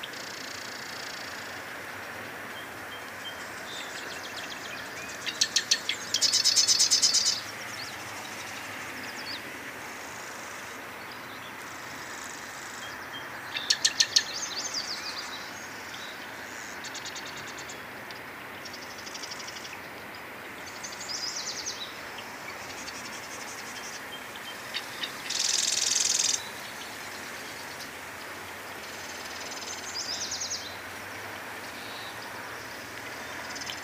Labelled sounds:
Marsh Wren (Cistothorus palustris)
- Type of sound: song